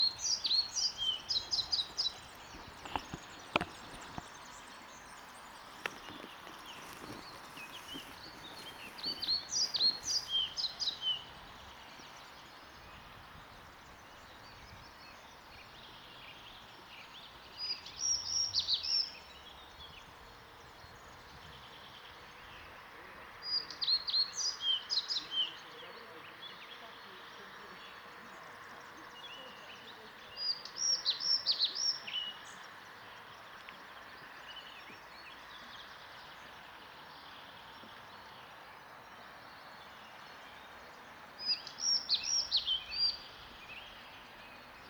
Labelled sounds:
Collared Flycatcher (Ficedula albicollis)
- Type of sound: song
- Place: Gmina Zwierzyniec (near Zwierzyniec), zamojski, Lublin Voivodeship, Poland
- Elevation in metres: 260
- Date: 2021-05-17 19:00